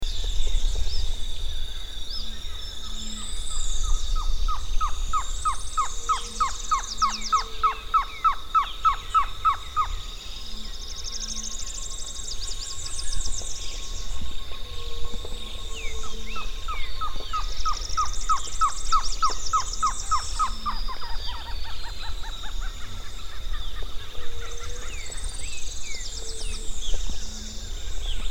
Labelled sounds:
Surucua Trogon (Trogon surrucura)
- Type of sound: song
- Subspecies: surrucura
- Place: Forestal Belga (Cruce Caballero), San Pedro, Misiones, Argentina
- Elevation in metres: 420
- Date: 2019-10-13 08:00
- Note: BLL520-01 "AVES ARGENTINAS/AOP Inventario Fauna"